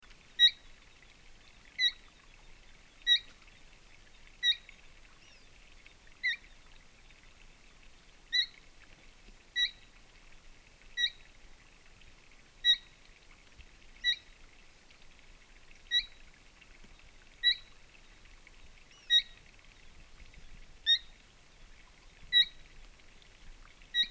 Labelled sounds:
Mouse-colored Tapaculo (Scytalopus speluncae)
- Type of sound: call
- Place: Parna Caparaó, Alto Caparaó, Minas Gerais, Brazil
- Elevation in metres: 2165
- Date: 2014-07-03 17:00
- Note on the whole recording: Adult plumage. Behind of the Casa Queimada. Singing next the ground in bushes